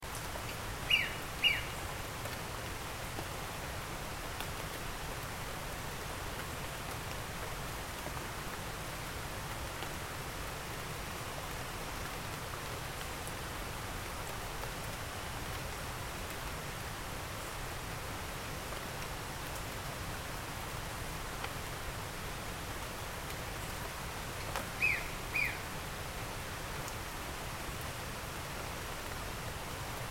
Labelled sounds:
Brownish Twistwing (Cnipodectes subbrunneus)
- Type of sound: song
- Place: Buenaventura Reserve, El Oro, Ecuador
- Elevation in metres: 675
- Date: 2009-02-22 09:30